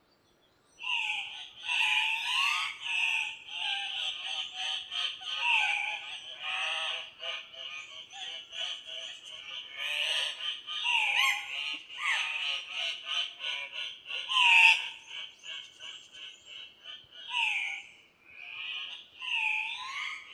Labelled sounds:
Andean Cock-of-the-rock (Rupicola peruvianus)